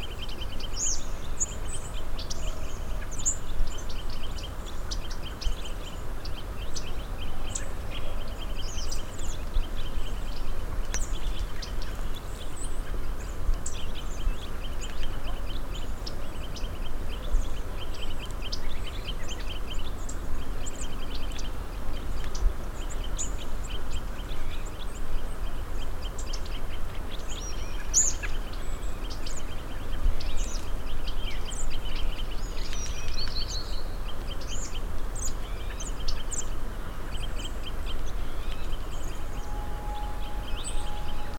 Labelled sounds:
Audubon's Warbler (Setophaga auduboni)
- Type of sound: call